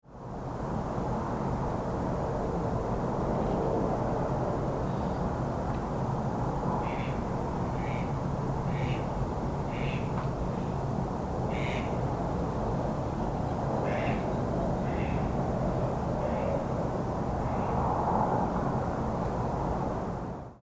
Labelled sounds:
Mallard (Anas platyrhynchos)
- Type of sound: nocturnal flight call
- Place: Pihlajamäki, Helsinki, Uusimaa, Finland
- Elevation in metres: 40
- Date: 2020-03-11 02:23